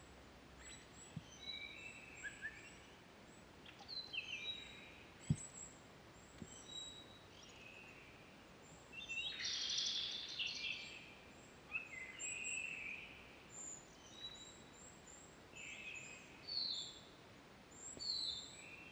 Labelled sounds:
Common Wood Pigeon (Columba palumbus)
- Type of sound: song